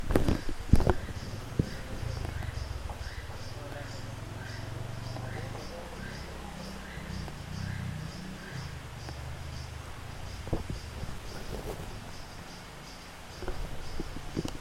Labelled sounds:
Keel-billed Toucan (Ramphastos sulfuratus)
- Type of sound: call
- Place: San Lorenzo ridge, Sierra Nevada de Santa Marta, Magdalena, Colombia
- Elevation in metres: 1300
- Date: 2017-01-09 06:00
- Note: One individual was heard at forest interior in premontane forest, San Lorenzo ridge, Sierra Nevada. Recording distance was aprox 20 meters